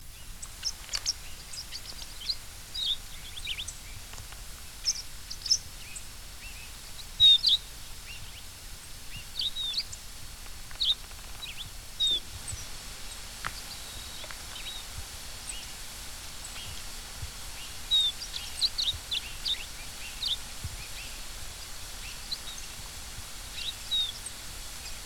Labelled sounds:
Tawny-headed Swallow (Alopochelidon fucata)
- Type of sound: song
- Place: Serra da Canastra, Minas Gerais, Brazil
- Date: 2004-08-03 07:00
- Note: ID certainty 70%. (Archiv. tape 329 side B track 28 seq. A)